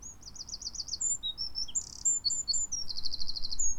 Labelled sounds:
Eurasian Wren (Troglodytes troglodytes)
- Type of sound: song
- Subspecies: troglodytes
- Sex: male
- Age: adult
- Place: Sully, Vale of Glamorgan, Wales, United Kingdom
- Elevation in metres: 0
- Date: 2017-06-29 12:30